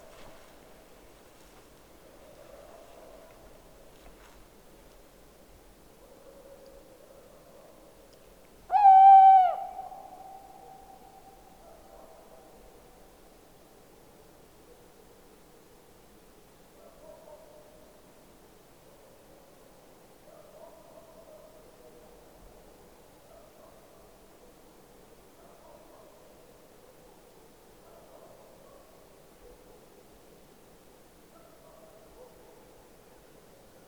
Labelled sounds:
Tawny Owl (Strix aluco)
- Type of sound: call